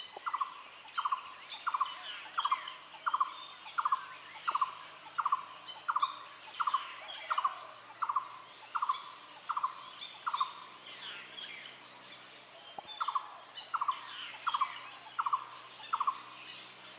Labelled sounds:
Blue-throated Barbet (Psilopogon asiaticus)
- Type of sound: song
- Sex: male
- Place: Tambon Ban Luang, Amphoe Chom Thong, Chang Wat Chiang Mai, Thailand
- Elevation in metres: 2000
- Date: 2020-02-20 15:00